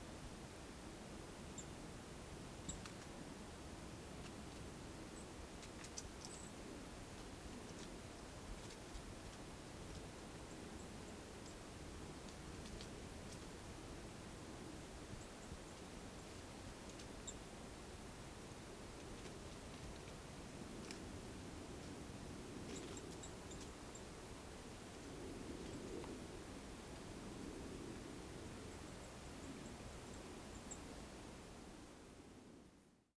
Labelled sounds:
Eurasian Nuthatch (Sitta europaea)
- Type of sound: call